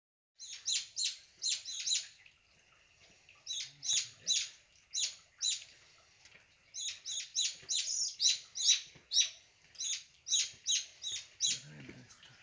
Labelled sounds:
Great Thrush (Turdus fuscater)
- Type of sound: alarm call
- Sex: male
- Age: adult
- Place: Abra Acjanaco, Cusco, Peru
- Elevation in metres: 3500
- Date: 2020-11-20 17:02